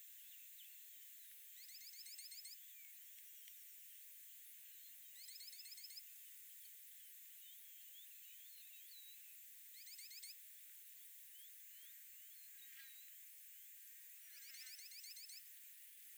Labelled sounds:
Tinkling Cisticola (Cisticola rufilatus)
- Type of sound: song